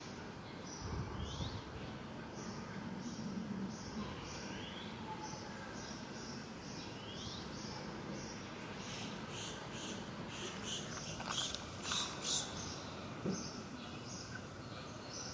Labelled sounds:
European Greenfinch (Chloris chloris)
- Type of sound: begging call
- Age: juvenile
- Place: Stockholm, Stockholm Municipality, Stockholms län, Sweden
- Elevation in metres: 30
- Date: 2023-06-28 07:00